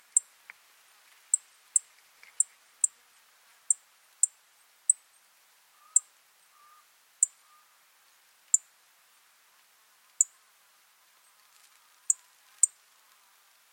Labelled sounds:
LeConte's Sparrow (Ammospiza leconteii)
- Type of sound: call
- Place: Invermay No. 305 (near Invermay), Division No. 9, Saskatchewan, Canada
- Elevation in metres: 550
- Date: 2015-08-12 13:00
- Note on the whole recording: Recorded with Sennheiser ME66 /K6 and Olympus LS-14. Same individual as XC296017, XC296018, and XC296020. Modifications: HPF with 12dB roll-off. Current location not exact. Will update with exact GPS coordinate later